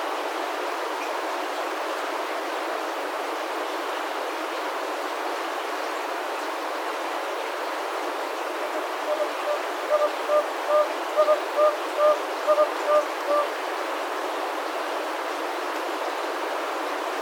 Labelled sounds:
Whiskered Screech Owl (Megascops trichopsis)